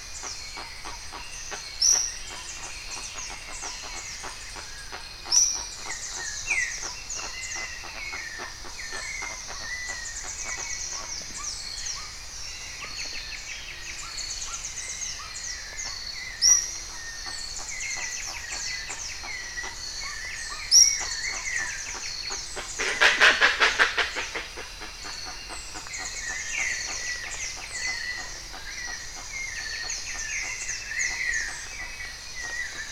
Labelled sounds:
Rusty-margined Guan (Penelope superciliaris)
- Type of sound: call